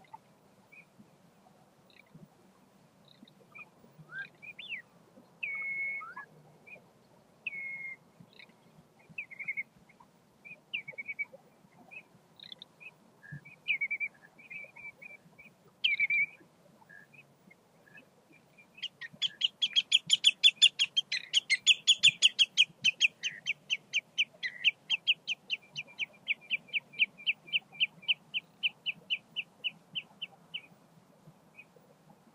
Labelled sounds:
Common Redshank (Tringa totanus)